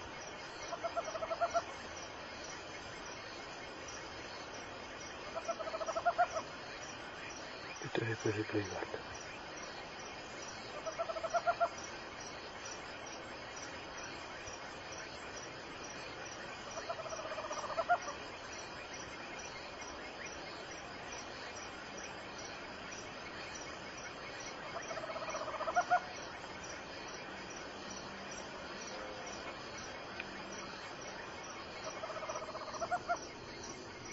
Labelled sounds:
Tropical Screech Owl (Megascops choliba)